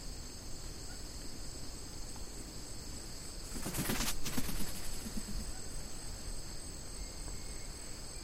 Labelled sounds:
Halmahera Paradise-crow (Lycocorax pyrrhopterus)
- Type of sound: wing flapping of a flying bird
- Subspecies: morotensis
- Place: Jalan Logging Besar, East Morotai, Morotai Island, North Maluku, Indonesia
- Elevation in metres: 820
- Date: 2014-07-03 07:29
- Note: in logged forest